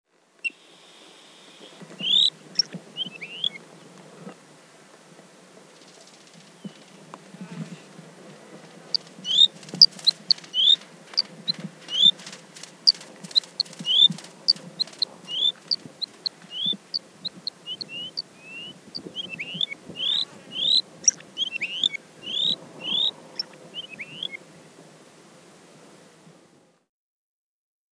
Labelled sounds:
Thick-billed Lark (Ramphocoris clotbey)
- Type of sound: call, song
- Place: Tata, Guelmim-Es Semara, Morocco
- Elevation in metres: 460
- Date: 2000-03-03 08:30